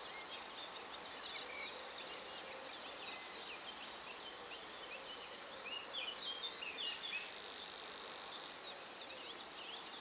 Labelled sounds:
Savi's Warbler (Locustella luscinioides)